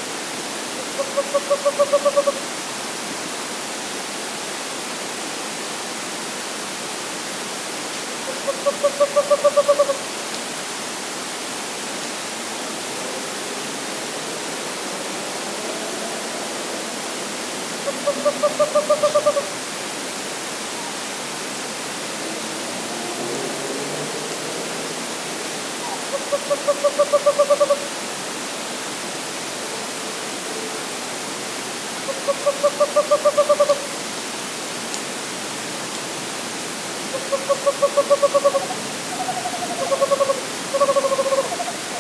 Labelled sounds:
Western Screech Owl (Megascops kennicottii)
- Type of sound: call